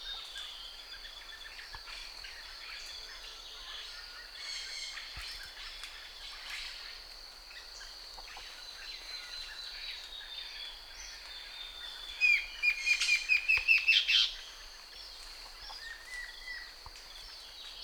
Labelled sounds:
Spix's Warbling Antbird (Hypocnemis striata)
- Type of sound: song